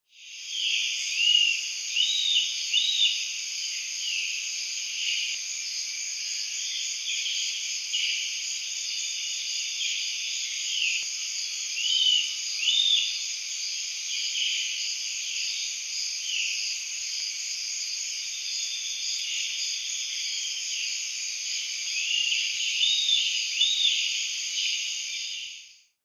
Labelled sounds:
Zimmer's Flatbill (Tolmomyias assimilis)
- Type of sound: song
- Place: Manu Amazonia Lodge, Cuzco, Peru
- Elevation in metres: 200
- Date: 2009-07-22 07:30
- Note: ID certainty 100%. (Archiv. tape 543 side A track 24 seq. A)